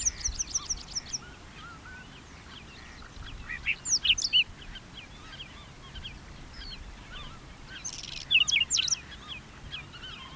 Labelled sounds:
Whinchat (Saxicola rubetra)
- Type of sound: song